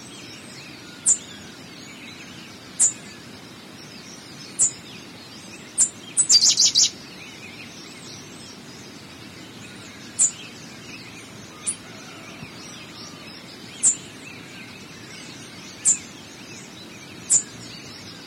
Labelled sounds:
Pale-headed Brushfinch (Atlapetes pallidiceps)
- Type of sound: song